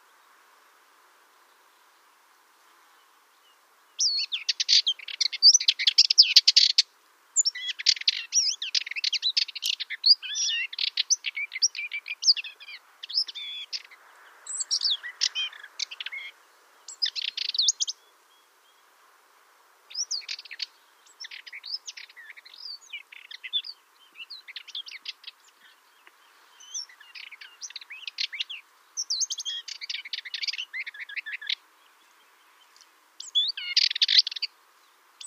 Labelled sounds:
Sardinian Warbler (Curruca melanocephala)
- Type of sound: song